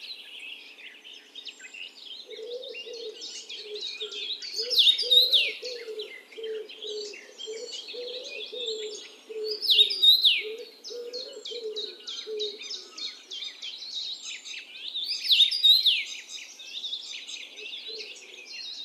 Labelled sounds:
Common Rosefinch (Carpodacus erythrinus)
- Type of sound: song